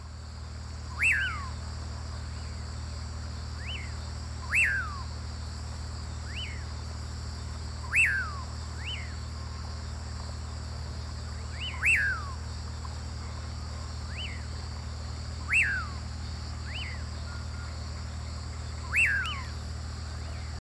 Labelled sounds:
Pauraque (Nyctidromus albicollis)
- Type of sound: song
- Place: Santa Cruz, Marcovia, Honduras
- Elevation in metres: 10
- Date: 2013-05-18 21:30